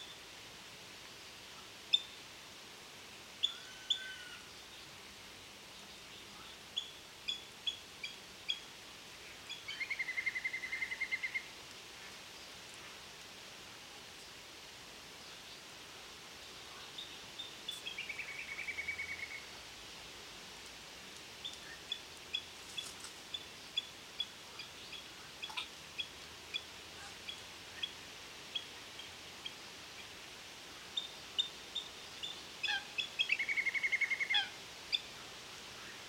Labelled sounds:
Little Grebe (Tachybaptus ruficollis)
- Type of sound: nocturnal flight call